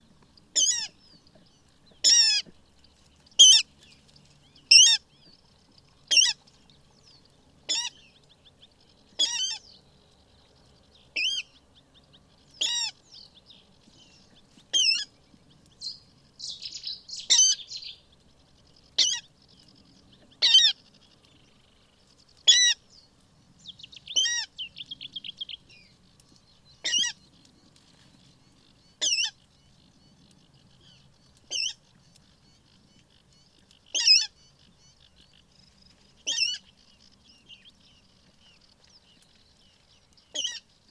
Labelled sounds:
Water Rail (Rallus aquaticus)
- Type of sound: call
- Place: Sandouville, Seine-Maritime, Normandie, France
- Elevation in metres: 0
- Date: 2019-05-01 12:30
- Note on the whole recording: Recorded with Tascam DR05 and parabole Wildtroncis. PK20.5 south